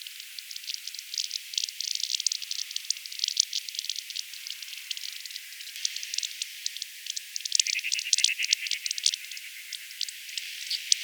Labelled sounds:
Corn Bunting (Emberiza calandra)
- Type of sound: flight call
- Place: Località Spergolaia, Alberese, Grosseto, Italy
- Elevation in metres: 0
- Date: 2010-01-10 16:30